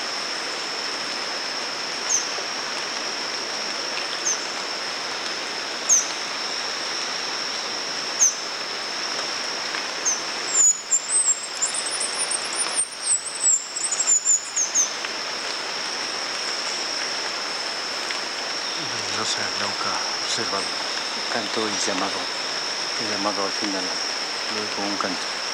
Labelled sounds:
Golden-eyed Flowerpiercer (Diglossa glauca)
- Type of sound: song